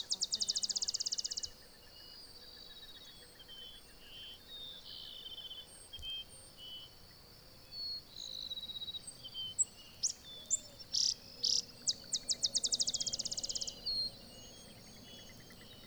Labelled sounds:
Botteri's Sparrow (Peucaea botterii)
- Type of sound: song